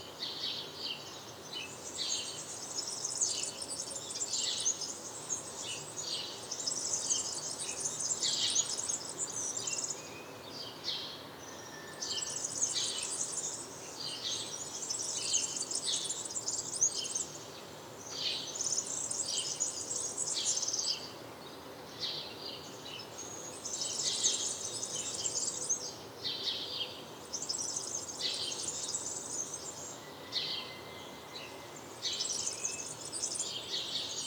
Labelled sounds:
European Serin (Serinus serinus)
- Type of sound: song